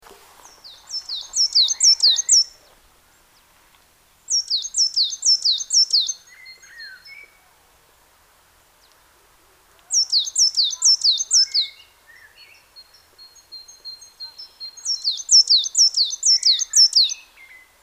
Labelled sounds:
Coal Tit (Periparus ater)
- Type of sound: song
- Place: Poland Sikory by Narew river, Poland
- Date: 2011-03-28 17:00